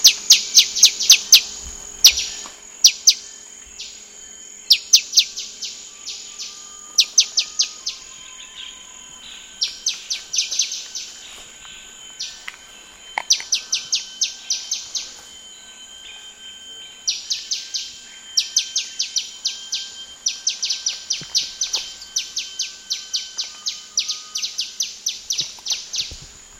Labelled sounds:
Purple-naped Sunbird (Kurochkinegramma hypogrammicum)
- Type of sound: call
- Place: Rainforest Discovery Center, Forest Trail, Sepilok, Sandakan, Sabah, Malaysia
- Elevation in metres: 20
- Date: 2013-08-19 08:00